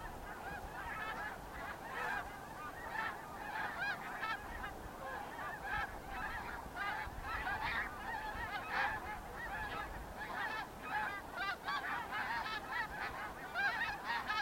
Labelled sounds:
Snow Goose (Anser caerulescens)
- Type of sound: flight call